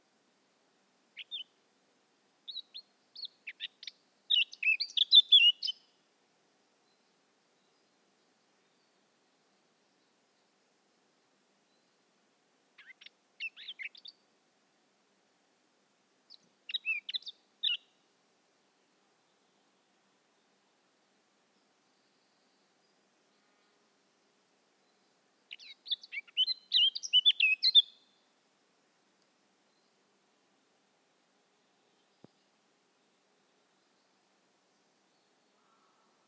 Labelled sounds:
Eurasian Blackcap (Sylvia atricapilla)
- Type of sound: song
- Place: Holmsjöarna, Borlänge, Sweden
- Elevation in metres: 110
- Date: 2014-07-17 03:37
- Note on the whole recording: Song from the top of a high tree in a marsh area close to the river